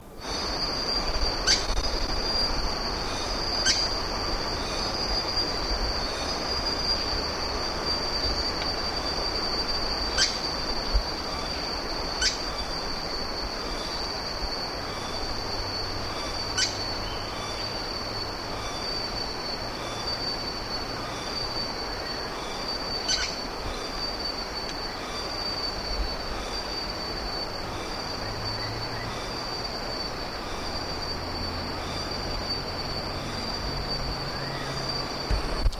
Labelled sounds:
White-throated Fantail (Rhipidura albicollis)
- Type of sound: call
- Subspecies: kinabalu
- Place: Sabah, Mt. Kinabalu, lower parts of the park around Park HQ, Malaysia
- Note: Previously published on AVoCet as AV5583. Certainty: 100%. ID determined by: not specifically indicated; recordist normally sees birds recorded and indicates if any question. GPS: estimate from Google Earth. Recorded July 5-7, 1997 recorded between 5-7 Jul 1997